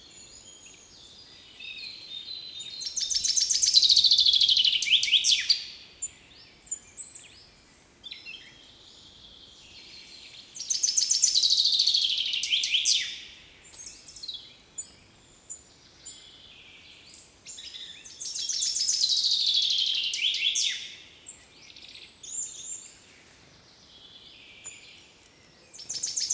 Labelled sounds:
Common Chaffinch (Fringilla coelebs)
- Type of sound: song